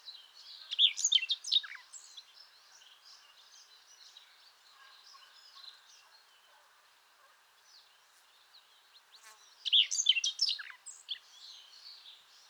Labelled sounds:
Orange-billed Nightingale-Thrush (Catharus aurantiirostris)
- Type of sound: song
- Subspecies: melpomene
- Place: Tlalixtac de Cabrera, Tlalixtac de Cabrera, Oaxaca, Mexico
- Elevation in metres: 1600
- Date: 2022-07-03 10:37